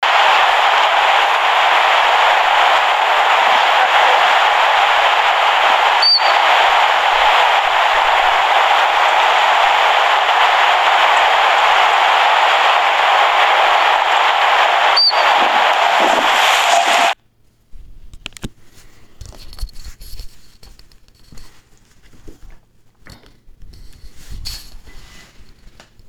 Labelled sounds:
Common Chiffchaff (Phylloscopus collybita)
- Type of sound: call
- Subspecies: tristis
- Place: Utklippan, Blekinge County, Sweden
- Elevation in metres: 0
- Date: 2021-10-30 16:00